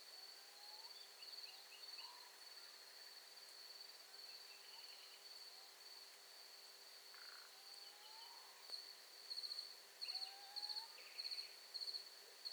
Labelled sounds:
Common Nightingale (Luscinia megarhynchos)